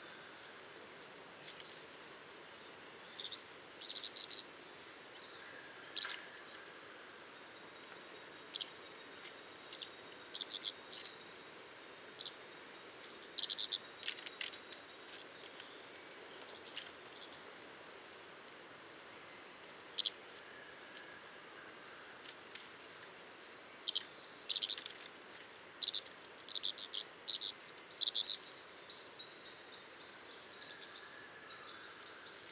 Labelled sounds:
White-browed Scrubwren (Sericornis frontalis)
- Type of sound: call